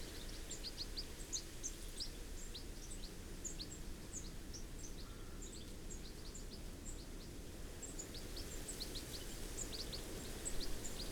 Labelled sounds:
European Goldfinch (Carduelis carduelis)
- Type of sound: call, flight call
- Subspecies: carduelis
- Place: Ryedale District, (near Helperthorpe), North Yorkshire, England, United Kingdom
- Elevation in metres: 80
- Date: 2019-08-16 07:37